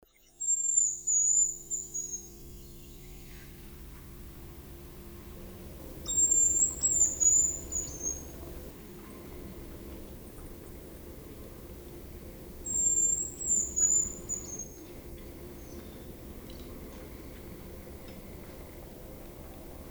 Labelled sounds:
Hazel Grouse (Tetrastes bonasia)
- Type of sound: call
- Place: Rotlia Stange, County of Hedmark, Norway
- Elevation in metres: 150
- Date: 2013-10-11 17:00